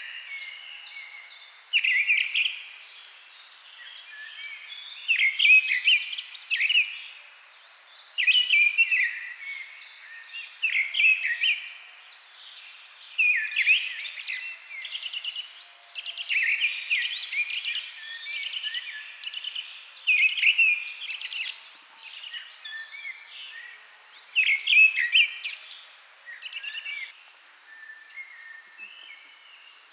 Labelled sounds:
Mistle Thrush (Turdus viscivorus)
- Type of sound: song